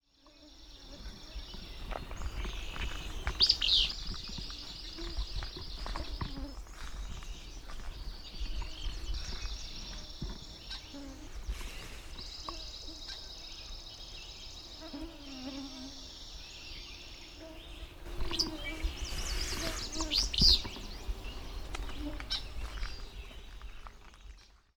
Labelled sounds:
Willow Flycatcher (Empidonax traillii)
- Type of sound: call, song
- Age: adult
- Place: Brownfield Bog WMA, Oxford Co., Maine, United States
- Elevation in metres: 120
- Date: 2017-06-11 6:23
- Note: 'Fitz Bew' and 'Reep' - natural vocalization